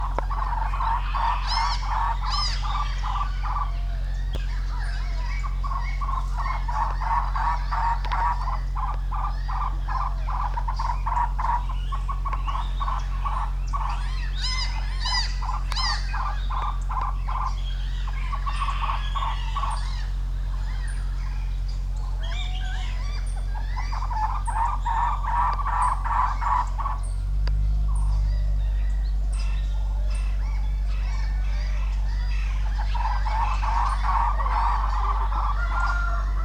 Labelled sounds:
Cuban Trogon (Priotelus temnurus)
- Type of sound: song
- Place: Rancho La Belén, Najasa, Camagüey, Cuba
- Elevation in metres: 130
- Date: 2018-03-02 06:45